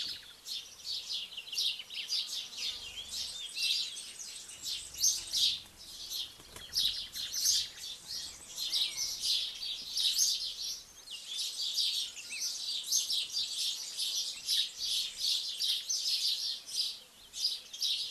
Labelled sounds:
House Sparrow (Passer domesticus)